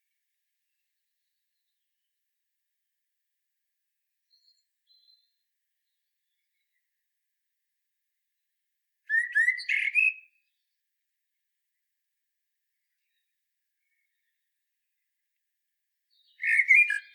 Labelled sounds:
Common Blackbird (Turdus merula)
- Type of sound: song